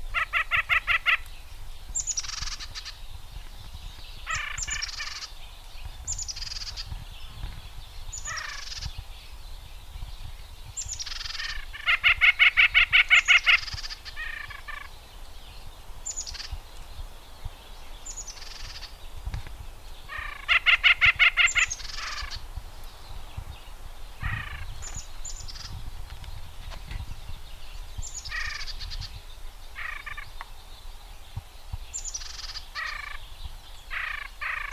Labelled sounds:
White-breasted Nuthatch (Sitta carolinensis)